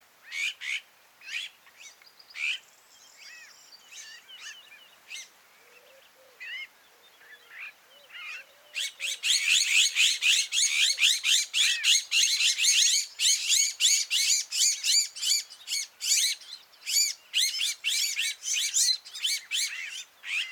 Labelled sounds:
Iberian Magpie (Cyanopica cooki)
- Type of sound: begging call, call
- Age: adult, juvenile
- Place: Valle del Guadiato (near Villaviciosa de Córdoba), Córdoba, Andalucía, Spain
- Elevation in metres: 320
- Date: 2022-05-27
- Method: in the hand
- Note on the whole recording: Un par de grupos familiares atendiendo a sus pollos. Grabación realizada en un pequeño bosquete de encinas y pinos rodeado de praderitas y con un cortijo derrumbado en las cercanías